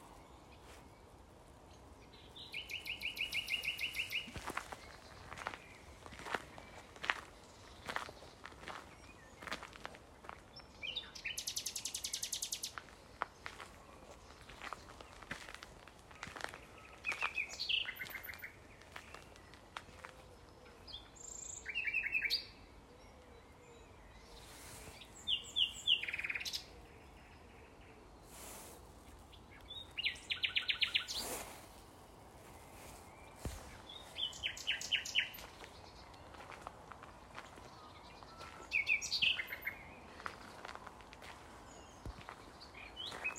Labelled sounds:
Common Nightingale (Luscinia megarhynchos)
- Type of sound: song